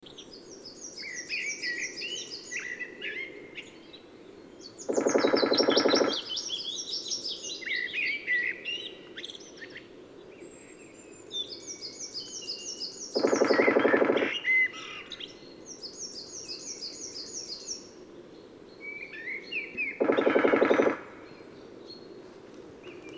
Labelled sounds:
Eurasian Three-toed Woodpecker (Picoides tridactylus)
- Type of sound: drumming
- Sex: male
- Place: Hedsmossen, Hjo Västra Götaland, Sweden
- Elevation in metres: 180
- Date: 2013-05-01 06:08
- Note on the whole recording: Authentic break between drum estimates. No connecting cut. Same bird as XC153231 and XC153233